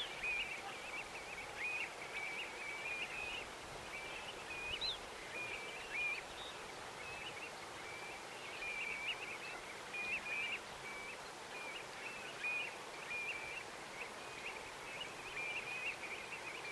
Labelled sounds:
Common Ringed Plover (Charadrius hiaticula)